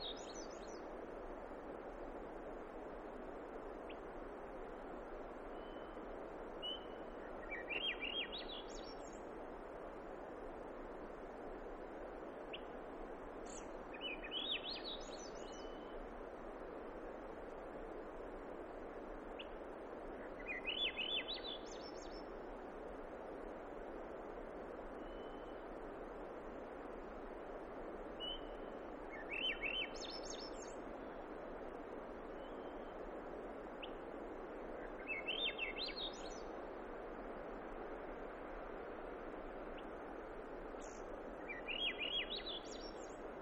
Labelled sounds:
Swainson's Thrush (Catharus ustulatus)
- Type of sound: song